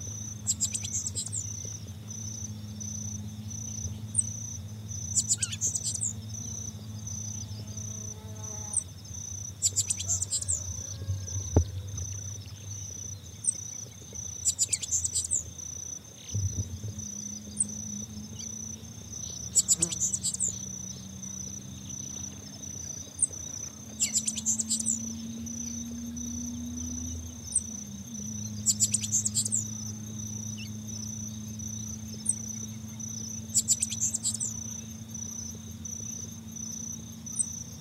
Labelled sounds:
Black-masked Finch (Coryphaspiza melanotis)
- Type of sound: song